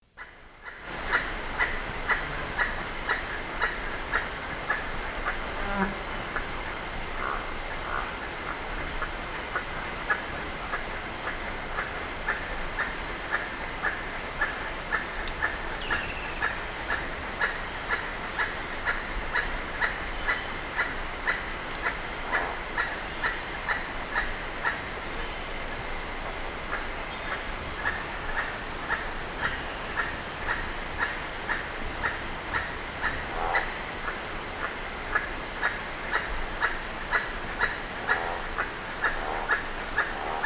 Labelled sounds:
Grey-throated Toucanet (Aulacorhynchus griseigularis)
- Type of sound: call, song
- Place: Parque Municipal Campoalegre, Campoalegrito, Santa Rosa de Cabal, Risaralda, Colombia
- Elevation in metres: 2380
- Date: 2004-02-27